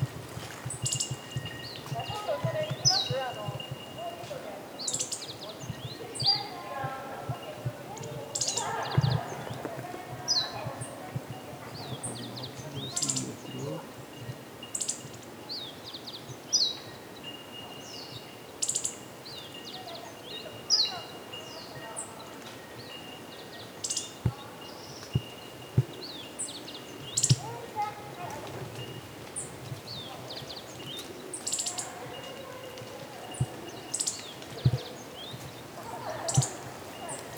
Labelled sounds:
Black-faced Bunting (Emberiza spodocephala)
- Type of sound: call
- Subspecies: personata
- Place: Kibi taki Rest house (near Karuizawa), Kitasaku District, Nagano, Japan
- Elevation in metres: 1000
- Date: 2023-10-24 07:30